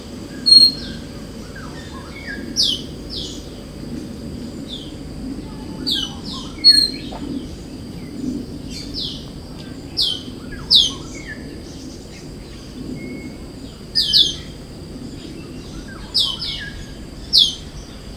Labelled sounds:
Asian Glossy Starling (Aplonis panayensis)
- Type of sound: song
- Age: adult
- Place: Pulau Ubin, Singapore
- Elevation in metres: 0
- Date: 2021-06-12 10:40